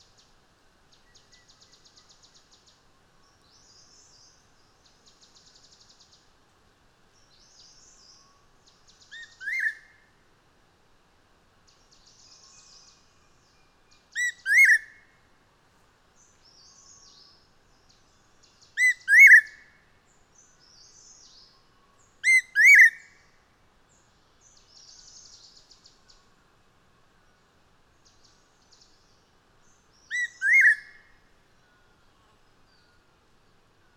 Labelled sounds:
Common Hawk-Cuckoo (Hierococcyx varius)
- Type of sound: call